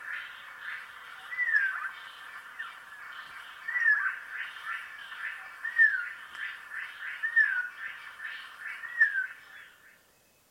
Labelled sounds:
Capuchin Babbler (Turdoides atripennis)
- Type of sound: call